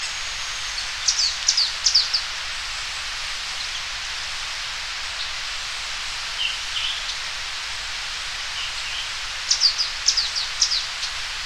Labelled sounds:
Streak-capped Antwren (Terenura maculata)
- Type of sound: call
- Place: Ubatuba - Pica Pau area, Sao Paulo, Brazil
- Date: 2004-07-25 09:45
- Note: ID certainty 100%. (Archiv. tape 324 side A track 24 seq. A)